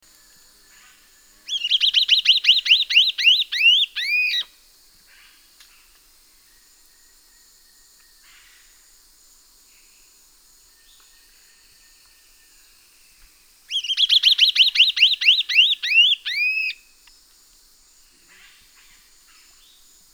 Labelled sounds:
Lunulated Antbird (Oneillornis lunulatus)
- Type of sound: song
- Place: Yasuní Research Station, Parque Nacional Yasuní, Orellana, Ecuador
- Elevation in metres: 250
- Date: 2011-01-08 12:10
- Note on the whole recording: unsolicited song